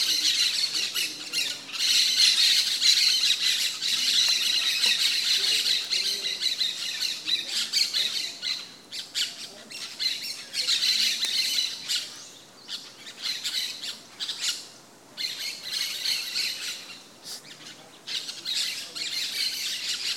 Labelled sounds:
Orange-chinned Parakeet (Brotogeris jugularis)